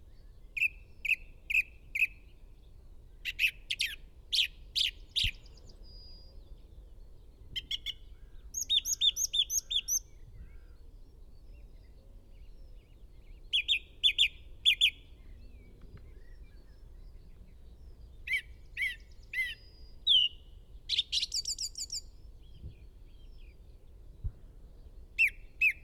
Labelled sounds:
Song Thrush (Turdus philomelos)
- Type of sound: song